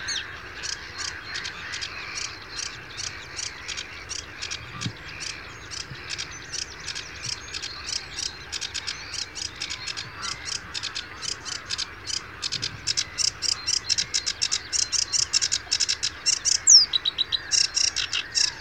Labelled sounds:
Sedge Warbler (Acrocephalus schoenobaenus)
- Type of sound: song